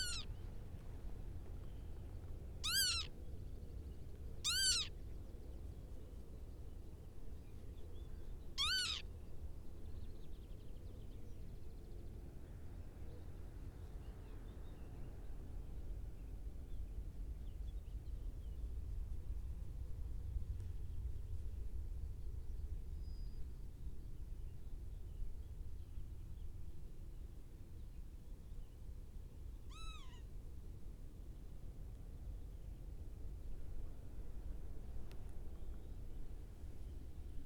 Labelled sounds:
Northern Lapwing (Vanellus vanellus)
- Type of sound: call, flight call
- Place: Ryedale District (near West Heslerton), North Yorkshire, England, United Kingdom
- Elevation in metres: 160
- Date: 2016-07-13 06:20